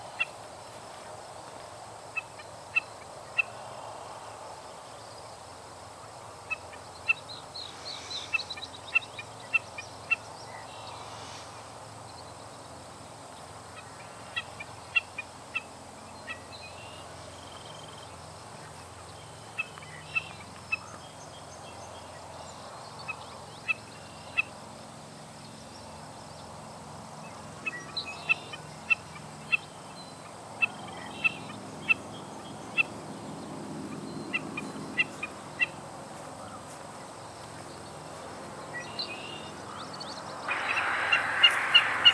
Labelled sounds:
Wilson's Snipe (Gallinago delicata)
- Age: adult
- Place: Round Valley, Inyo County, California, United States
- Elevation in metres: 1400
- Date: 2021-06-28 08:00